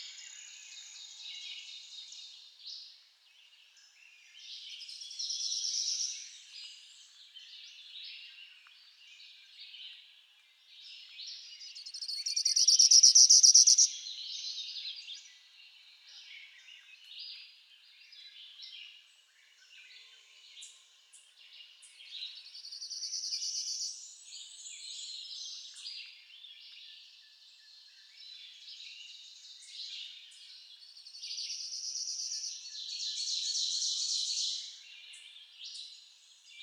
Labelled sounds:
Worm-eating Warbler (Helmitheros vermivorum)
- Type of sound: song